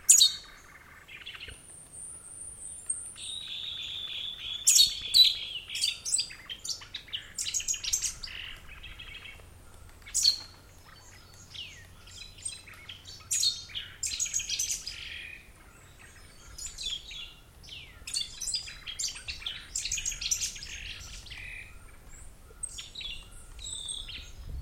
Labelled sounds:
Large-footed Finch (Pezopetes capitalis)